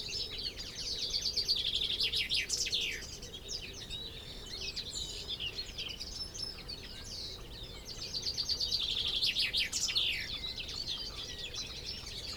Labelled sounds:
Common Chaffinch (Fringilla coelebs)
- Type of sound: song